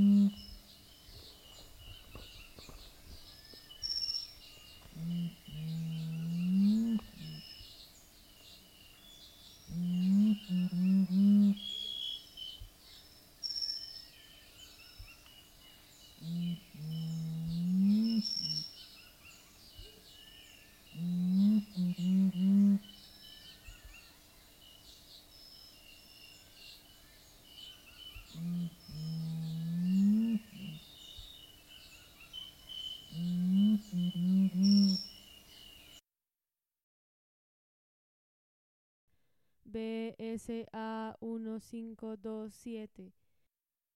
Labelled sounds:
Crestless Curassow (Mitu tomentosum)
- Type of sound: song